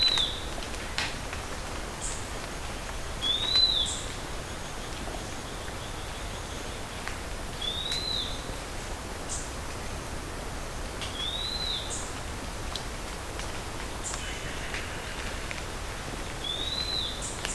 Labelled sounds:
Stolid Flycatcher (Myiarchus stolidus)
- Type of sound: call
- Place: Rabo de Gato, Independencia, Dominican Republic
- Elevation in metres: 400
- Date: 2013-11-03 08:19
- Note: Recorded in a riparian area with broadleaf forest. The worm-eating warbler was calling throughout the time I recorded the flycatcher. We also saw and photographed the warbler, which is an unusual species for this location Cropped at both ends and amplified by a factor of four. Equipment: Olympus LS-10 and a Sennheiser MKE-400 shotgun microphone